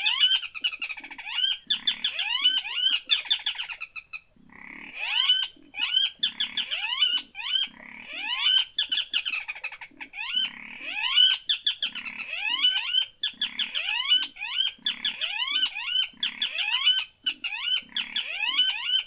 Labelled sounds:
Blackish Rail (Pardirallus nigricans)
- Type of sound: song